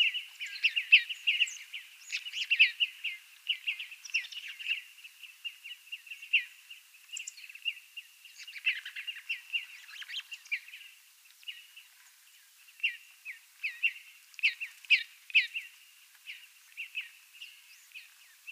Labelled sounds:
Western Bluebird (Sialia mexicana)
- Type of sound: call